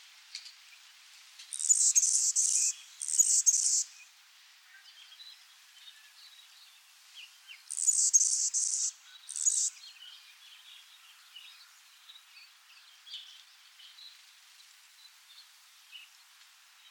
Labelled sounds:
Anna's Hummingbird (Calypte anna)
- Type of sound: song